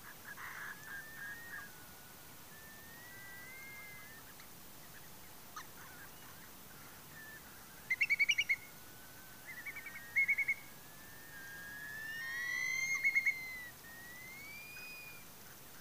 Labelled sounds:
Eurasian Curlew (Numenius arquata)
- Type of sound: nocturnal flight call